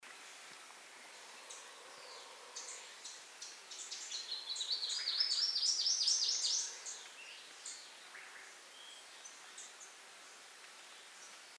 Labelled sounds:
Black-crested Warbler (Myiothlypis nigrocristata)
- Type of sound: song
- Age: adult
- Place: Vereda San Antonio, Cesar, Colombia
- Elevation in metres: 2200
- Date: 2022-11-12 08:14